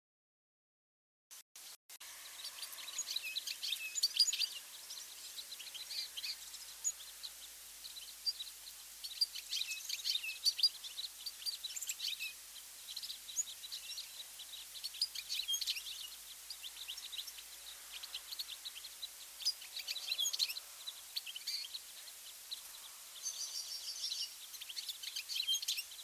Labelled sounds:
European Goldfinch (Carduelis carduelis)